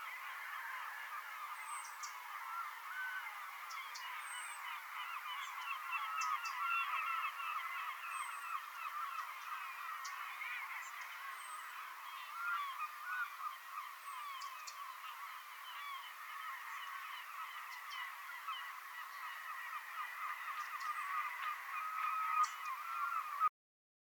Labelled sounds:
Spotted Flycatcher (Muscicapa striata)
- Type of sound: call